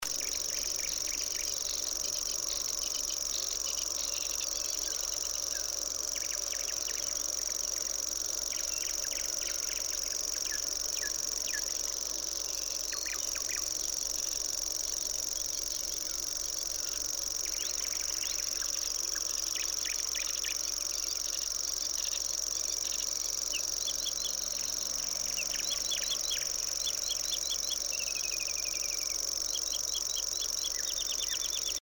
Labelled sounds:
Common Grasshopper Warbler (Locustella naevia)
- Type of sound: song
- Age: adult
- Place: Borlänge, Borlänge Municipality, Dalarnas län, Sweden
- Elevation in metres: 130
- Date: 2017-05-28 23:30
- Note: Sony DAT PCM-M1 digital tape recorder, mounted with TELINGA Pro III and the Stereo Parabolic Microphone. Processed in Adobe Audition/noise reduction used